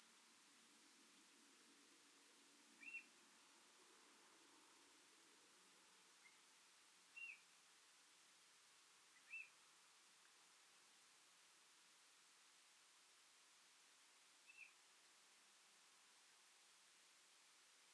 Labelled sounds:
Eurasian Oystercatcher (Haematopus ostralegus)
- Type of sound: flight call, nocturnal flight call
- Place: Oldenburg, Niedersachsen, Germany
- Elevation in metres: 10
- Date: 2021-04-22 01:35